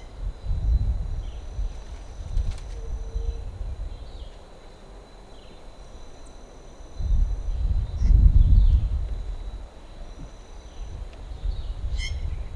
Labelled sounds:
Green Jay (Cyanocorax luxuosus)
- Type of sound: call